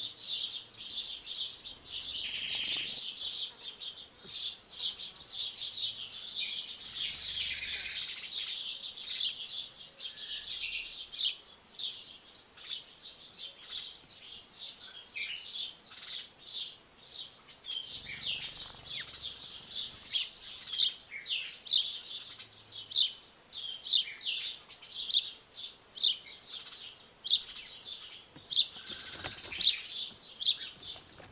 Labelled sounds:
House Sparrow (Passer domesticus)